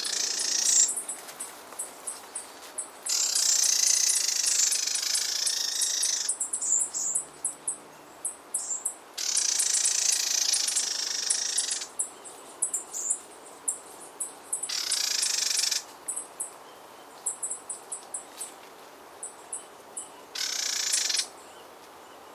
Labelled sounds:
Spot-breasted Wren (Pheugopedius maculipectus)